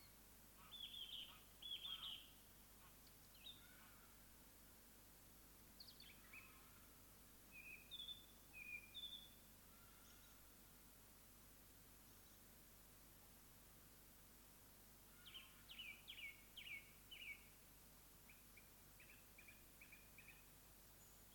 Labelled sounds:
Song Thrush (Turdus philomelos)
- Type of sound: song